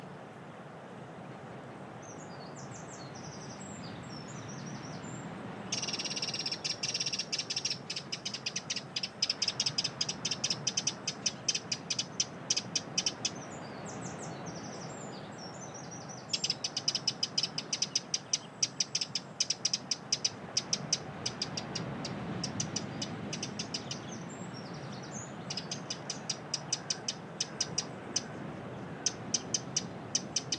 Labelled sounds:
Eurasian Wren (Troglodytes troglodytes)
- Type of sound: alarm call
- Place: Ballymoney, Wexford, County Wexford, Ireland
- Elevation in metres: 40
- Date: 2022-11-29 08:30